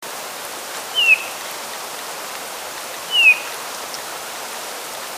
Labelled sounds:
Azores Bullfinch (Pyrrhula murina)
- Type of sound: call
- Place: São Miguel, Azores, Portugal
- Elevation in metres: 600
- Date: 2014-09-30 15:00